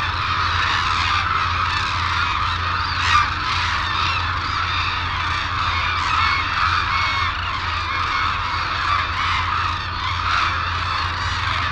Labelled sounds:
Hooded Crane (Grus monacha)